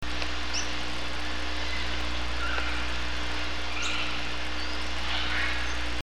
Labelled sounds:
Seven-colored Tanager (Tangara fastuosa)
- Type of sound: call
- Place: Parque Dois Irmãos, Recife, Pernambuco, Brazil
- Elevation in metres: 0
- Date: 2003-11-12 7:20